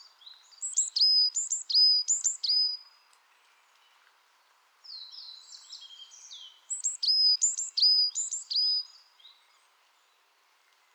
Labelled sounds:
Varied Tit (Sittiparus varius)
- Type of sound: song